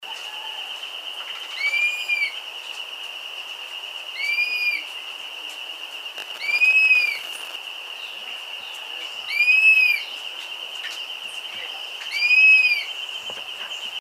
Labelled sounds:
Dusky-capped Flycatcher (Myiarchus tuberculifer)
- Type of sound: call
- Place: Finca Agroturistica Dulima, LLanitos, Ibague, Tolima, Colombia
- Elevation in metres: 1700
- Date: 2021-10-25 08:06